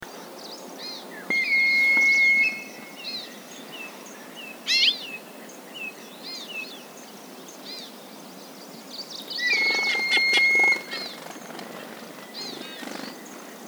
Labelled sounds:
Chinese Monal (Lophophorus lhuysii)
- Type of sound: song
- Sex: male
- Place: Wolong-Balangshan Rd, tunnel area, Sichuan, China
- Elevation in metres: 3500
- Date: 2013-05-28 06:53